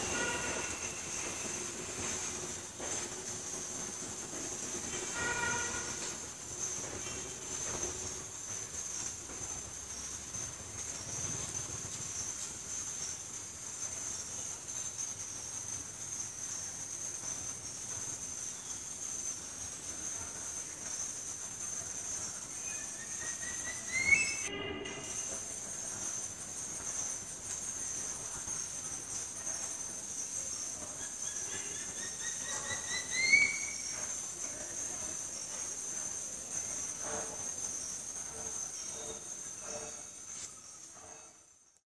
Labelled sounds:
Changeable Hawk-Eagle (Nisaetus cirrhatus)
- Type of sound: call